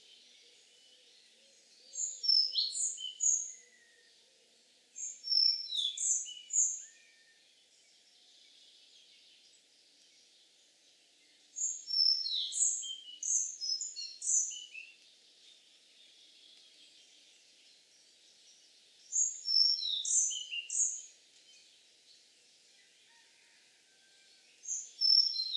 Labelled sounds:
Collared Flycatcher (Ficedula albicollis)
- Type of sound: song